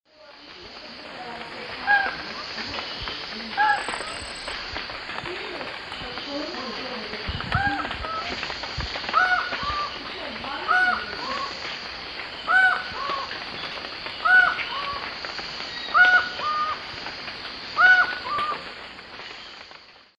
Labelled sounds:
Laughing Falcon (Herpetotheres cachinnans)
- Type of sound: call, calls
- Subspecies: cachinnans
- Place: Orellana: 'Tiputini Biodiversity Station', Ecuador
- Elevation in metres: 235
- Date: 1999-01-11